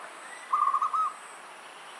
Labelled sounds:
Zebra Dove (Geopelia striata)
- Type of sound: song
- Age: adult
- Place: Kota Kinabalu District (near Kota Kinabalu), Bahagian Pantai Barat, Sabah, Malaysia
- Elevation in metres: 0
- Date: 2023-02-06 17:30